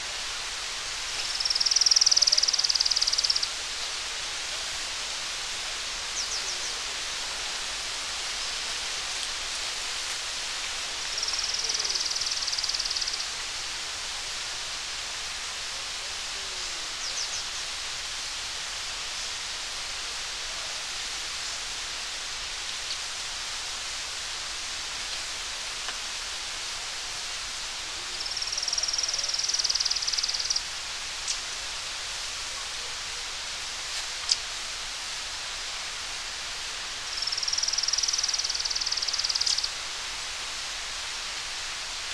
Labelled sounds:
Streak-capped Antwren (Terenura maculata)
- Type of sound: song
- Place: Ubatuba - Pica Pau area, Sao Paulo, Brazil
- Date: 2004-07-25 10:15
- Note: ID certainty 100%. (Archiv. tape 324 side A track 32 seq. B)